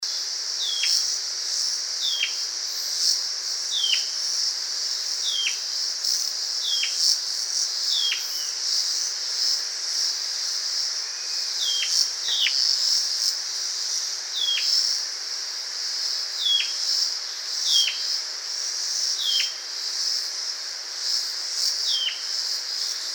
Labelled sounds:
Parker's Antbird (Cercomacroides parkeri)
- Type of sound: call
- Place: Montezuma Peak Road, Pueblo Rico, Risaralda, W Andes - Tatama National Park, Colombia
- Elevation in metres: 1650
- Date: 2012-04-23 08:48
- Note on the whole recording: Montane forest. Calls after playback of XC101980. All are by the female except for two by the male, at 00:12 and 00:44 secs